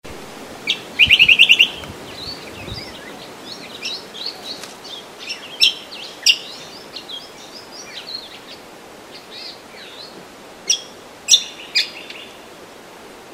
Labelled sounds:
Brown Honeyeater (Lichmera indistincta)
- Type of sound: song
- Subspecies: indistincta
- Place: Kakadu National Park (near Kakadu), Northern Territory, Australia
- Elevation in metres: 80
- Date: 2015-07-06 09:00
- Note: A singing bird from a tree in a woodland